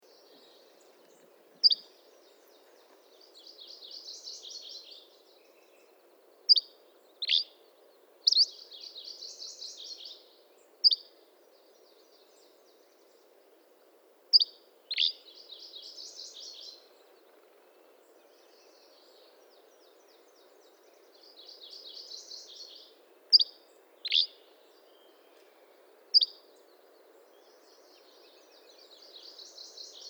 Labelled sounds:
American Dusky Flycatcher (Empidonax oberholseri)
- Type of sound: song
- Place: Humbug Road, Placer County, California, United States
- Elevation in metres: 1600
- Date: 2021-05-26 06:40